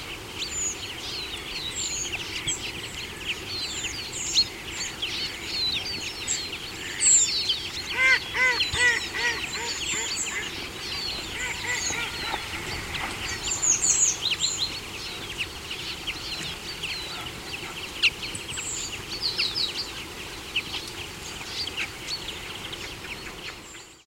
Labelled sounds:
Common Chaffinch (Fringilla coelebs)
- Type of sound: flight call